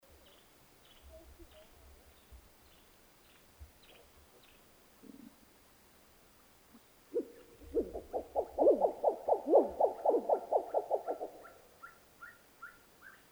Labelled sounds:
Ferruginous Pygmy Owl (Glaucidium brasilianum)
- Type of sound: call
- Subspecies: cactorum
- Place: REMM-- El Chalate Grande, Sonora, MX, Mexico
- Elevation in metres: 600
- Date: 2014-12-14 06:13